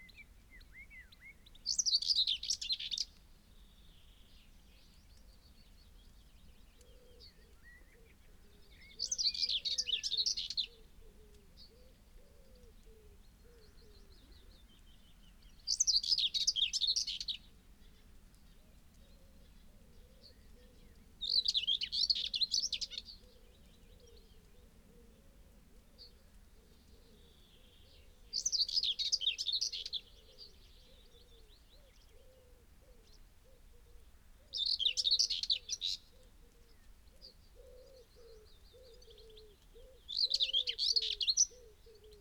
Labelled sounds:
Common Whitethroat (Curruca communis)
- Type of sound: song